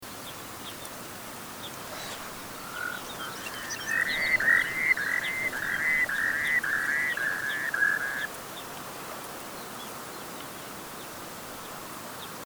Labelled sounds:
Rock Sandpiper (Calidris ptilocnemis)
- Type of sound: flight call
- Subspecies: ptilocnemis
- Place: St. Paul Island, Pribilof's, Alaska, United States
- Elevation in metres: 60
- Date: 2015-05-26 13:27